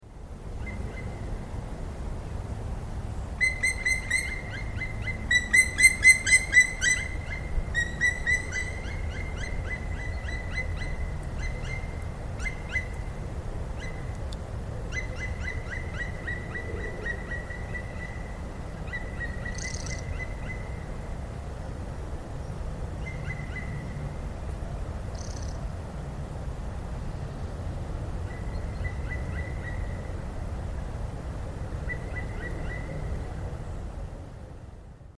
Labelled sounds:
Black Woodpecker (Dryocopus martius)
- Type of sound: song
- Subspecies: martius
- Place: Marais de l'Etournel, Pougny, Ain, France
- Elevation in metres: 340
- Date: 2012-12-23 10:10
- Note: Two birds (pair?) calling frequently - this sequence is while birds are in flight; one bird flew right over